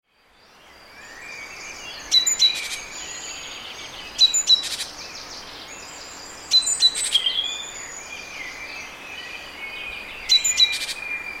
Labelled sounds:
Great Tit (Parus major)
- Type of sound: alarm call, call
- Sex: male
- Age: adult
- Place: Sisalde, Ames, A Coruña, Galicia, Spain
- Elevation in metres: 30
- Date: 2021-05-10 16:30